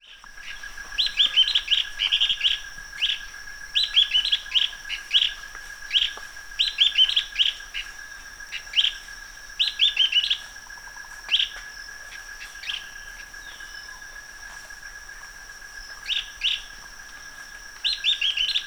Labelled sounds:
Sooty-headed Tyrannulet (Phyllomyias griseiceps)
- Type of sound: song
- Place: Wild Sumaco Lodge, Cantón Archidona, Napo, Ecuador
- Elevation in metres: 1500
- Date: 2024-03-07 17:10